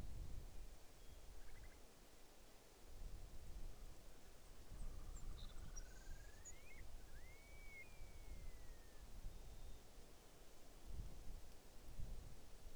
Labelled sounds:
Upland Sandpiper (Bartramia longicauda)
- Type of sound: song
- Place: Canyon, Yukon, Canada
- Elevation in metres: 1400
- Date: 2021-07-04 07:30